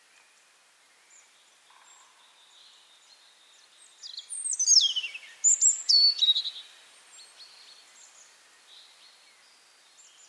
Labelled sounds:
European Robin (Erithacus rubecula)
- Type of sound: song